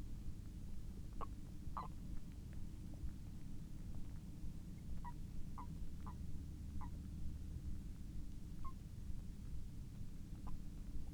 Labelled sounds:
Common Toad (Bufo bufo)
- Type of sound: advertisement call